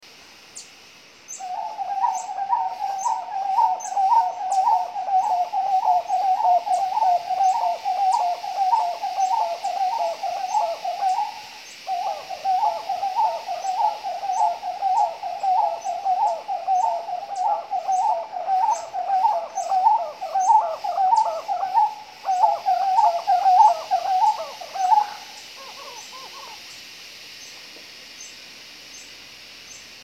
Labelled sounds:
Marbled Wood Quail (Odontophorus gujanensis)
- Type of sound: song
- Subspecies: castigatus
- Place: Las Cruces Biological Station, Puntarenas, Costa Rica
- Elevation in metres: 1200
- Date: 2019-02-13